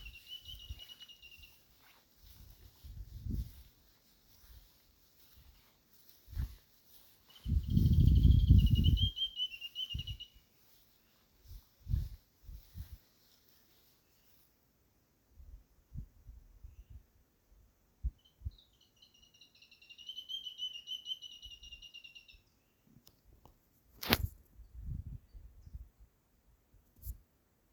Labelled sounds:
Eurasian Blackcap (Sylvia atricapilla)
- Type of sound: song